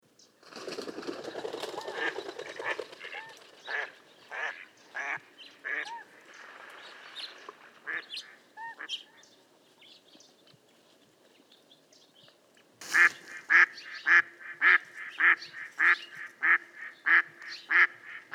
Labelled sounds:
Mexican Duck (Anas diazi)
- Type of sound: call
- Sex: female
- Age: adult
- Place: San Bernardino National Wildlife Refuge, Cochise County, Arizona, United States
- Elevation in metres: 1100
- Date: 2022-12-26 12:27
- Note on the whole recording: calls from the female of a pair that flushed out of the cattails and is on the open pond now; first calls are in flight, after 0:12 on the water; interval shortened at 4:08 as a second female flushed, calling in flight, the primary female on the water resuming calling behind it; interval shortened at 4:18, more calling by the primary female of this recording, her apparent mate near her the entire time